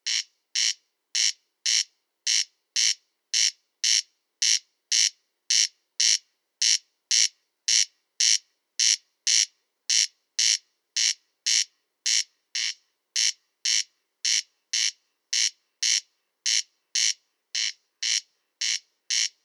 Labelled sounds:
Corn Crake (Crex crex)
- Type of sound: song